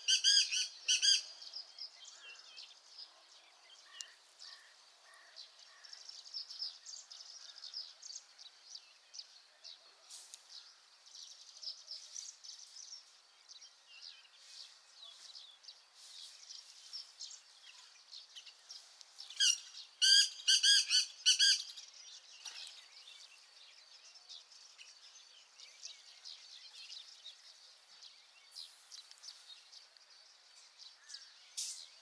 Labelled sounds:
Black Francolin (Francolinus francolinus)
- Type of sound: song